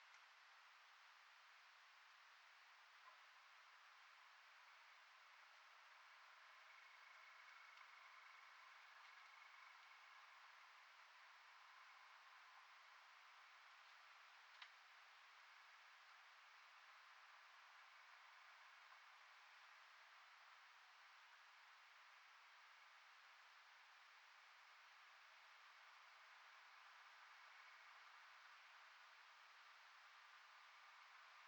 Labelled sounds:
European Nightjar (Caprimulgus europaeus)
- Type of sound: song
- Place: North Norfolk District (near Northrepps), Norfolk, England, United Kingdom
- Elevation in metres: 50
- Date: 2018-09-01 02:00
- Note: Recorded during a Noc.Mig session. Habitat is arable farmland approx. 1 mile from the coast